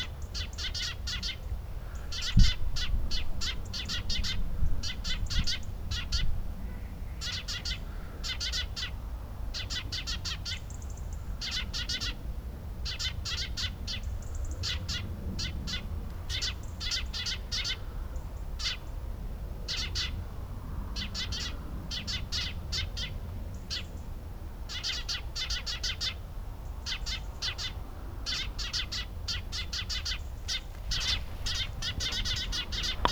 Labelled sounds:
Eurasian Tree Sparrow (Passer montanus)
- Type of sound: call